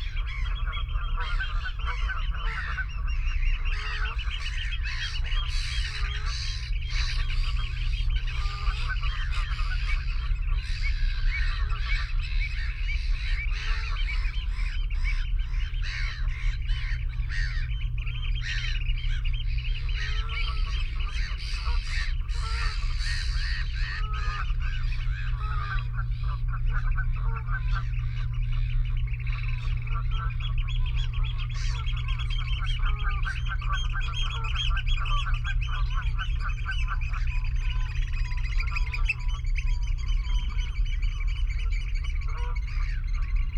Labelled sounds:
Black-headed Gull (Chroicocephalus ridibundus)
- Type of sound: call